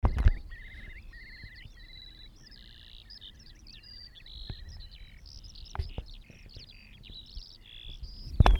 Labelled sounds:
Eurasian Curlew (Numenius arquata)
- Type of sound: song
- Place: Gmina Przemęt (near Popowo Stare), Wolsztyn County, Greater Poland Voivodeship, Poland
- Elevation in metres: 60
- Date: 2019-05-24 10:00